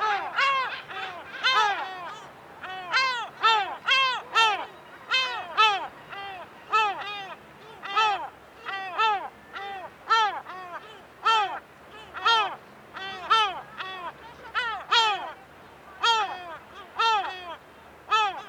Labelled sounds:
Yellow-legged Gull (Larus michahellis)